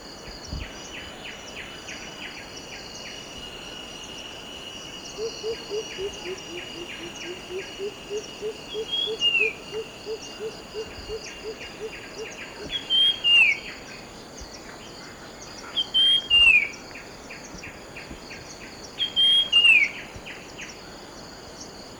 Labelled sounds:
Puff-throated Babbler (Pellorneum ruficeps)
- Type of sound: song
- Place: Cát Tiên National Park, Vietnam
- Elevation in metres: 130
- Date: 2000-04-20